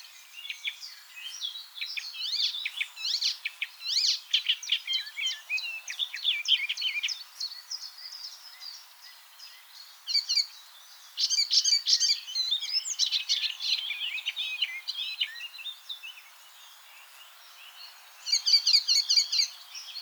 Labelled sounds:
Icterine Warbler (Hippolais icterina)